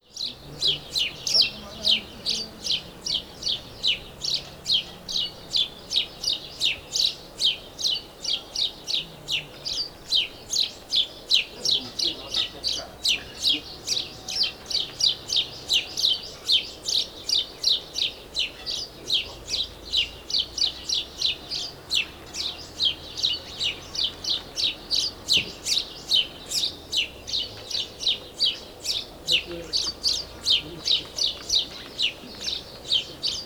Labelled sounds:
Spanish Sparrow (Passer hispaniolensis)
- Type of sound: song
- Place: Douz, Kébili, Tunisia
- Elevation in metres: 220
- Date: 2016-02-15 12:55